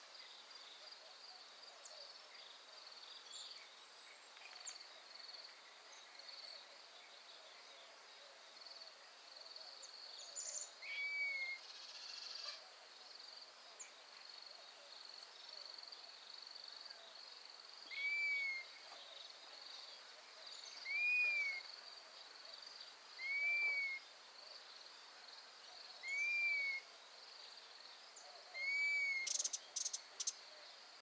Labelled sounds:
Dusky-capped Flycatcher (Myiarchus tuberculifer)